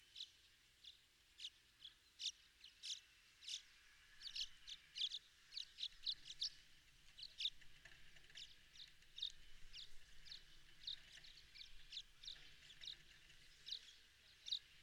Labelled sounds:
Mangrove Swallow (Tachycineta albilinea)
- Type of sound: flight call
- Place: Topolobampo, Ahome, Sinaloa, Mexico
- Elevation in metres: 0
- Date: 2020-03-04 11:30